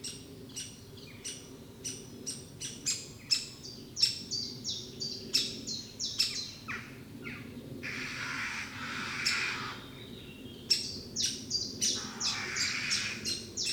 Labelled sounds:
Great Spotted Woodpecker (Dendrocopos major)